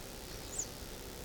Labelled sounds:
Hawfinch (Coccothraustes coccothraustes)
- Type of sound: nocturnal flight call
- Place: Arrondissement de Poitiers (near Liniers), Vienne, Nouvelle-Aquitaine, France
- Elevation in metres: 130
- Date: 2021-10-25 01:30